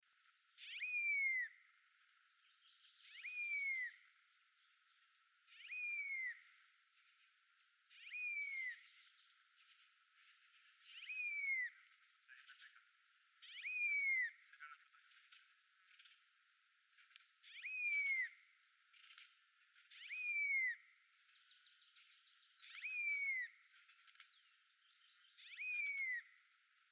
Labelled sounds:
Chestnut-sided Shrike-Vireo (Vireolanius melitophrys)
- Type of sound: song
- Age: adult
- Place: Cañada de León, Santa Catarina Ixtepeji, Oaxaca, Mexico
- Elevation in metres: 2900
- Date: 2021-12-20 12:00